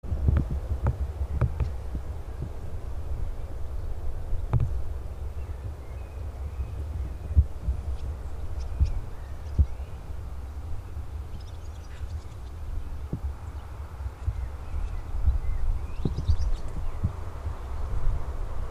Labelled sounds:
Barn Swallow (Hirundo rustica)
- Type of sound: flight call
- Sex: male
- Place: lora del río, sevilla, andalucía, Spain
- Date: 2014-03-22
- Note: Mediterranean mixed forest with Pinus Pinea, Quercus Spp, Olea Europaea, and bushes of Cistus, Spp, Mirtus Comunis and another species. Bosque mediterráneo con olivos, encinas y pinos y abundante matorral de jara, mirto y otras especies